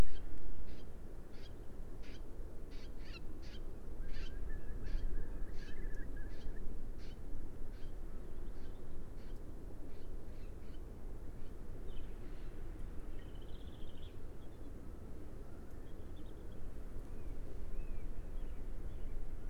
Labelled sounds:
Common Snipe (Gallinago gallinago)
- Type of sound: flight call
- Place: Dervaig, Argyll and Bute, United Kingdom
- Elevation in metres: 0
- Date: 2015-04-11 20:56